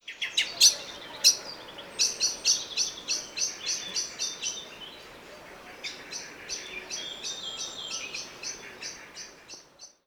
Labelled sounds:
Common Blackbird (Turdus merula)
- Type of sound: call
- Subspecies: mauritanicus
- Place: Feija National Park, Ain Draham, Jendouba, Tunisia
- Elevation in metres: 750
- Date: 2015-05-12 19:30